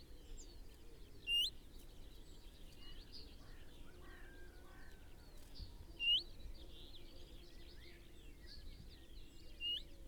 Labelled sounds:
Willow Warbler (Phylloscopus trochilus)
- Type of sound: call